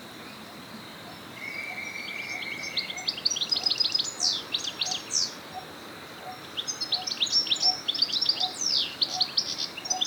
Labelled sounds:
European Goldfinch (Carduelis carduelis)
- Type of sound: song